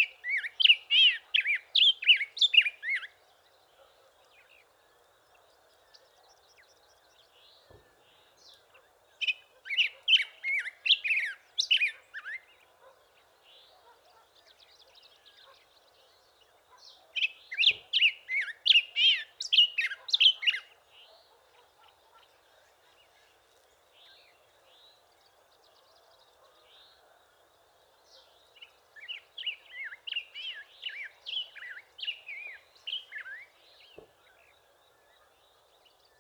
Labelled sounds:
Black-headed Grosbeak (Pheucticus melanocephalus)
- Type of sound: song